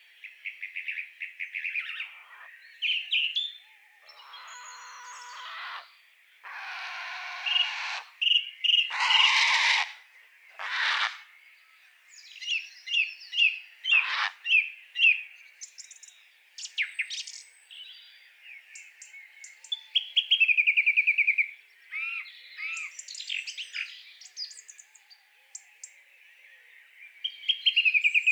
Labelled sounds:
Song Thrush (Turdus philomelos)
- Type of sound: song